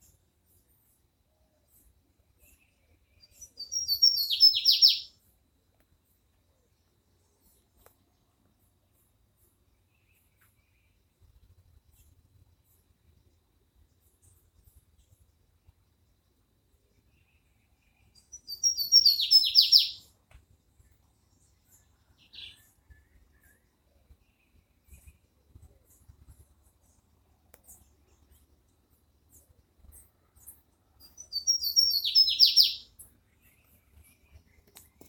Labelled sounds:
Flavescent Warbler (Myiothlypis flaveola)
- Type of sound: song
- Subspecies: flaveola
- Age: adult
- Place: Santa Ernestina, State of São Paulo, Brazil
- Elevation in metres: 650
- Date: 2017-08-20 07:05